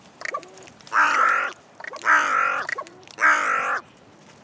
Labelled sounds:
Carrion Crow (Corvus corone)
- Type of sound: alarm call, call
- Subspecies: corone
- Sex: female, male
- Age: adult
- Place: Jardin des Plantes, Paris, Paris, Île-de-France, France
- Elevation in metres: 40
- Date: 2019-12-14 16:30
- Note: Territorial display: W003 (nesting female) clucking and Alfred (her mate) click-prefixed bowing caws. Distance: ~1m Equipment: Tascam DR-100mkIII + Sennheiser ME66/K6 + Rycote Super Softie Edits: none